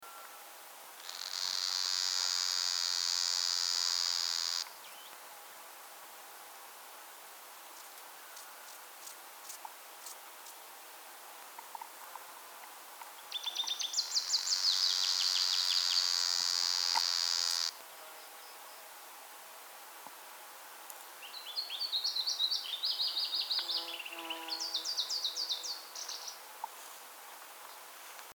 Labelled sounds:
Chinese Bush Warbler (Locustella tacsanowskia)
- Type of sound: song
- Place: Mungunmorit, Töv (not exact location), Mongolia
- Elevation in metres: 1600
- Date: 2017-06-07 07:36